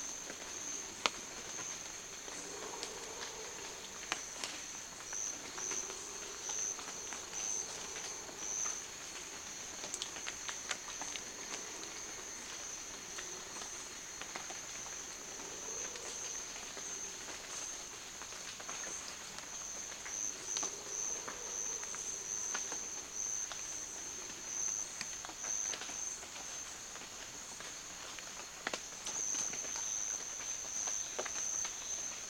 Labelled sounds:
Salvin's Curassow (Mitu salvini)
- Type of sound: call